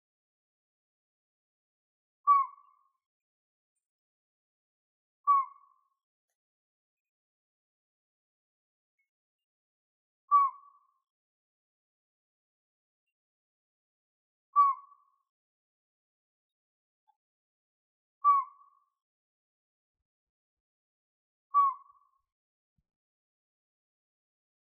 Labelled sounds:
Baja Pygmy Owl (Glaucidium hoskinsii)
- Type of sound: call
- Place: Sierra de las Pirras, Baja California Sur, Mexico
- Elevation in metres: 850
- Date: 2015-02-07 21:00